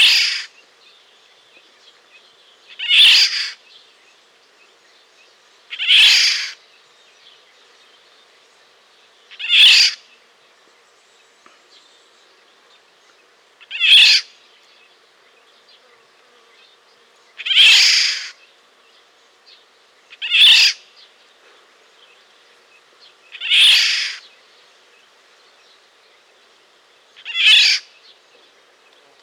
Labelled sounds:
Eurasian Golden Oriole (Oriolus oriolus)
- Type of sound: call